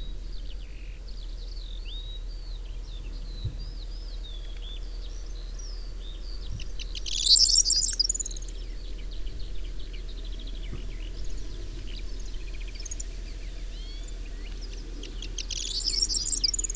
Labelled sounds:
Corn Bunting (Emberiza calandra)
- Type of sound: song